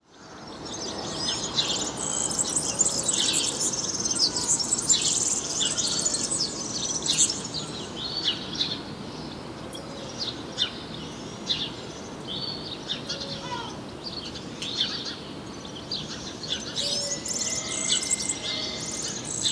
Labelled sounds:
European Serin (Serinus serinus)
- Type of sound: song
- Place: Urbanização Mato Santo Espírito, Tavira, Faro, Portugal
- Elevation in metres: 30
- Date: 2021-02-27 07:11